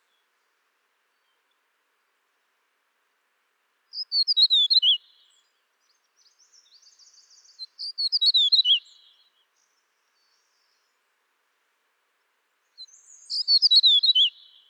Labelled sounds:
Grey Bush Chat (Saxicola ferreus)